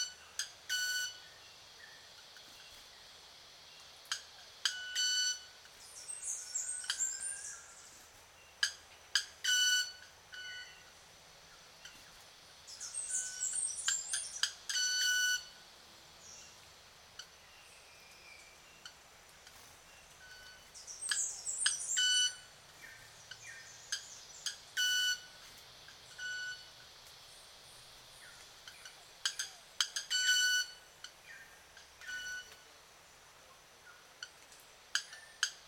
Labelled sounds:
Club-winged Manakin (Machaeropterus deliciosus)
- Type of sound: song